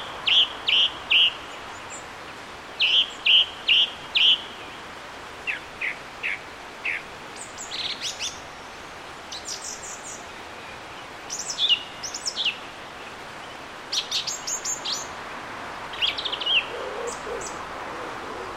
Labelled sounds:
Song Thrush (Turdus philomelos)
- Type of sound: song